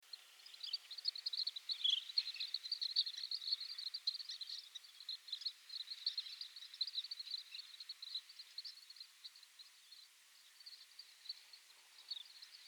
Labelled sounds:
Kentish Plover (Charadrius alexandrinus)
- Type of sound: call
- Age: adult, juvenile
- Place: Qingcao Sha Reservoir, Shanghai, Shanghai, China
- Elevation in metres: 0
- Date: 2018-09-27 15:00
- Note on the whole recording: 地面群体停歇